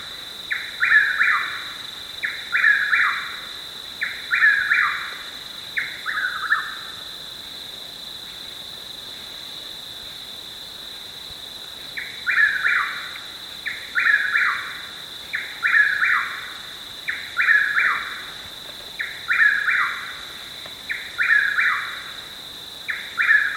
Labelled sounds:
Chuck-will's-widow (Antrostomus carolinensis)
- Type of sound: song
- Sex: male
- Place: Brush Creek Township (near West Union), Adams County, Ohio, United States
- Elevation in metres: 160
- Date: 2023-05-27 20:17
- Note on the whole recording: One of five birds found calling in densely wooded area characterized by Red Cedar and thick deciduous understory on either side of lightly traveled road. Note: I saw a bird in the road with orange eyeshine but it was not the particular bird that was calling to the best of my knowledge, so I marked that the bird was not seen